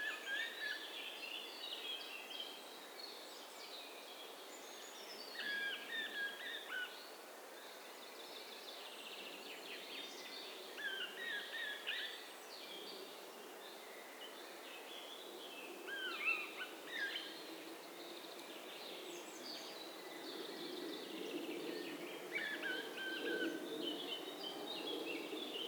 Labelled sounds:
Common Blackbird (Turdus merula)